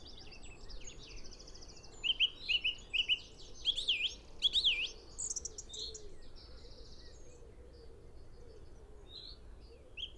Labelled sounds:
Song Thrush (Turdus philomelos)
- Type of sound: song
- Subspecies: clarkei
- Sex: male
- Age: adult
- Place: Ryedale District, (near West Lutton), North Yorkshire, England, United Kingdom
- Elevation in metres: 100
- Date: 2020-04-02 06:51
- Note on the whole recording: Song thrush song ... dpa 4060s in parabolic to MixPre3 ... not filtered ... background noise